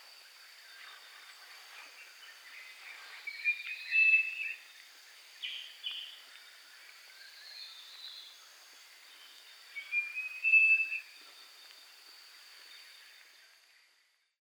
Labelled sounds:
Scaly-breasted Illadopsis (Illadopsis albipectus)
- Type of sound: song